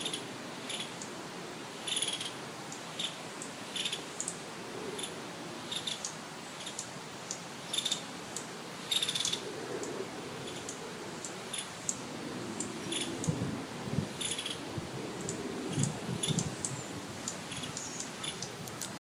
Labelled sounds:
Nuttall's Woodpecker (Dryobates nuttallii)